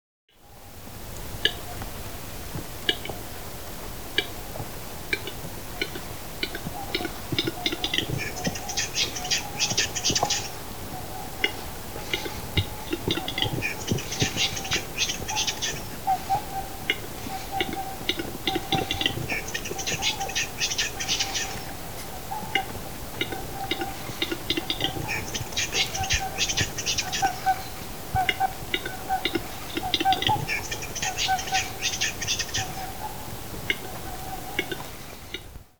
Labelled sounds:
Western Capercaillie (Tetrao urogallus)
- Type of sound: song
- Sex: male
- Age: adult
- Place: Kuusamo, Koillismaa, Pohjois-Pohjanmaa, Finland
- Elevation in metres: 260
- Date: 2023-05-28 20:00